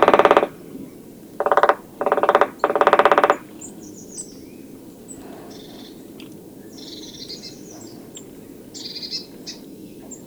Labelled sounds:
Lesser Spotted Woodpecker (Dryobates minor)
- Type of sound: drumming